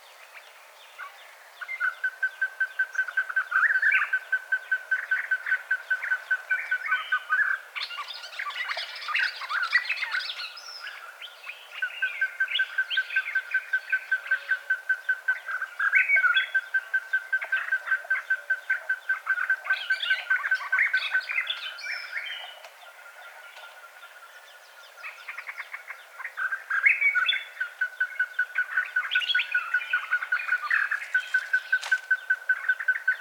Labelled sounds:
Little Greenbul (Eurillas virens)
- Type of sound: song